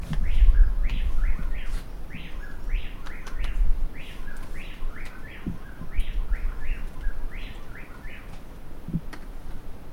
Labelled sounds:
Plain-tailed Wren (Pheugopedius euophrys)
- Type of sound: song
- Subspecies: atriceps
- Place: Reserva Tapichalaca, Sendero Jocotoco, Zamora Chinchipe, Ecuador
- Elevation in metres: 2600
- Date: 2020-02-05 08:42